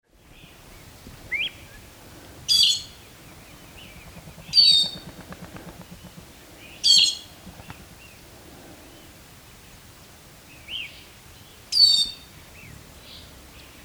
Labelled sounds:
Andean Slaty Thrush (Turdus nigriceps)
- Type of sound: song
- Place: Chuquisaca: Virquipampa Campamento, 14.2 km SE Padilla, Bolivia
- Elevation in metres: 2630
- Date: 2023-01-16 06:19